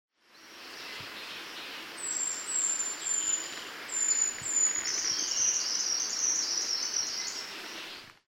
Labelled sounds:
Usambara Double-collared Sunbird (Cinnyris usambaricus)
- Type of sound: song
- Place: Magamba forest reserve, Tanga, Tanzania
- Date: 2019-11-02 10:00